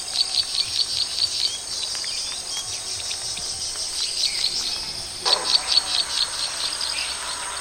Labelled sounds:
Plain Prinia (Prinia inornata)
- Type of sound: song
- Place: Sigiriya forest, Sri Lanka
- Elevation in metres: 200
- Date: 2014-12-11 06:30